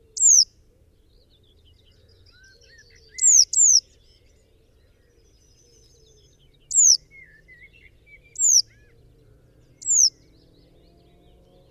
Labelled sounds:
Western Yellow Wagtail (Motacilla flava)